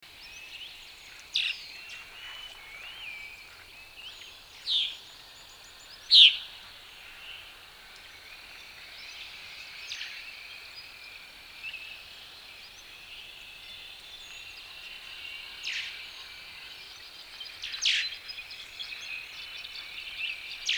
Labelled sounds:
Sinaloa Martin (Progne sinaloae)
- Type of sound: call
- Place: Durango Highway KM 211, Sinaloa, Mexico
- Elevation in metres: 2000
- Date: 2015-06-03 06:30
- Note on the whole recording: natural vocalization; calls from several birds perched on a nesting cliff